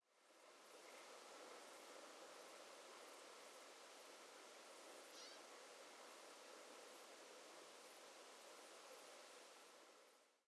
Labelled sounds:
Brambling (Fringilla montifringilla)
- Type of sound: nocturnal flight call
- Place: Landsort, Nynäshamn Municipality, Stockholms län, Sweden
- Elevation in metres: 10
- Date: 2022-09-25 03:00